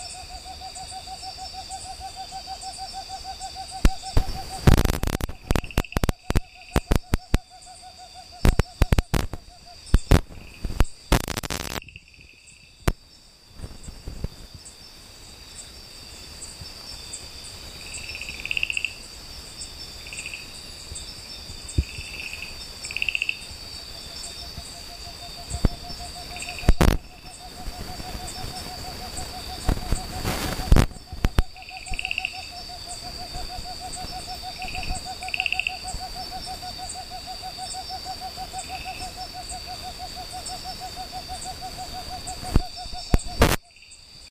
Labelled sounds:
Rufescent Screech Owl (Megascops ingens)
- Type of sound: song